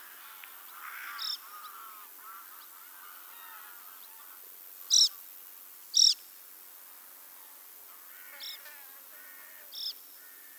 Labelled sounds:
Sand Martin (Riparia riparia)